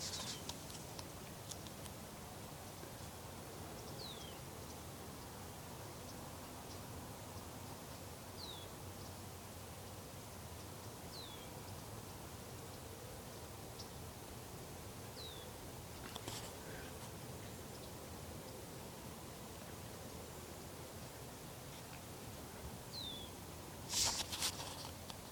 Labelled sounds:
Lesser Goldfinch (Spinus psaltria)
- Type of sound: call
- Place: Ginkgo Petrified Forest Interpretive Center, Vantage, Kittitas County, Washington, United States
- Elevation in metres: 220
- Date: 2014-10-04 10:30